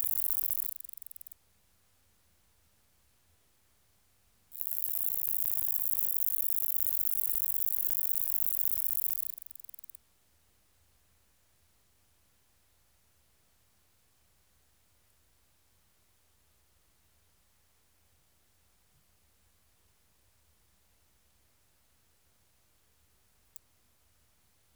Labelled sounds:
Long-winged Conehead (Conocephalus fuscus)
- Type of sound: calling song